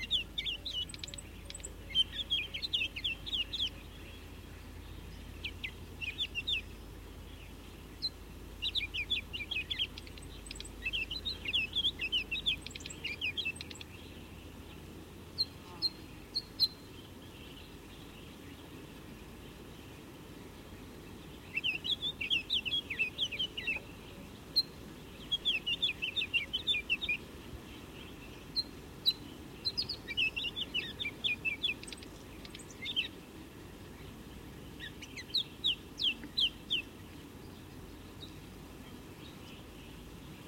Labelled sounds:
Splendid Sunbird (Cinnyris coccinigastrus)
- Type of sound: song